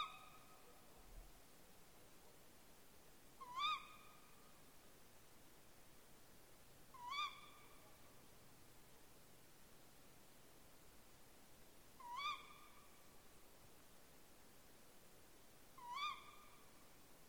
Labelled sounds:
Tawny Owl (Strix aluco)